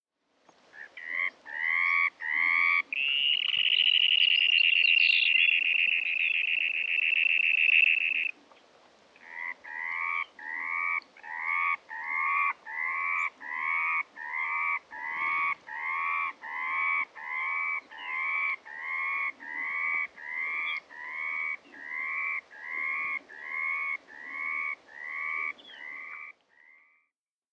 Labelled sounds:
Dunlin (Calidris alpina)
- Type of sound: song
- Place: Övre Soppero, Kiruna Municipality, Norrbottens län, Sweden
- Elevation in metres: 380
- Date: 2021-06-01 10:00